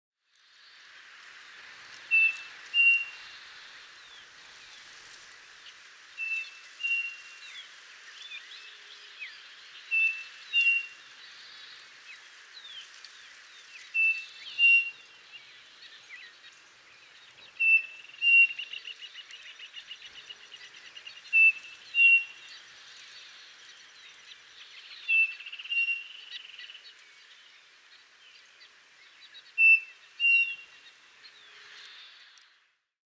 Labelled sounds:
Striped Cuckoo (Tapera naevia)